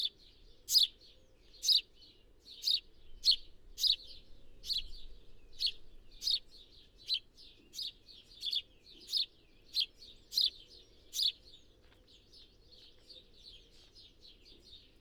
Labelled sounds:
House Sparrow (Passer domesticus)
- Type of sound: call
- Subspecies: domesticus
- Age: adult
- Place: Ryedale District, (near Helperthorpe), North Yorkshire, England, United Kingdom
- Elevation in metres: 80
- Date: 2020-05-24 06:11
- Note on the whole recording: House sparrow call ... dpa 4060s in parabolic to MixPre3 ... not edited ... background noise